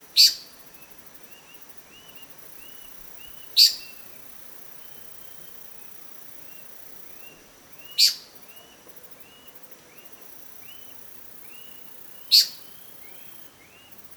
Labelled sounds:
Pale-browed Treehunter (Cichlocolaptes leucophrus)
- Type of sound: call
- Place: Doutor Pedrinho, Doutor Pedrinho, Santa Catarina, Brazil
- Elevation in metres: 500
- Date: 2015-02-16 14:58